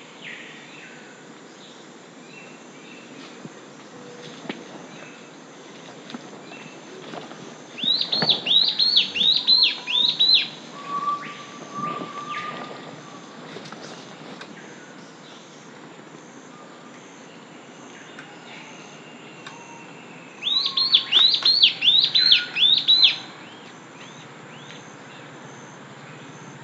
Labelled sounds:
Dot-backed Antbird (Hylophylax punctulatus)
- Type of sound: song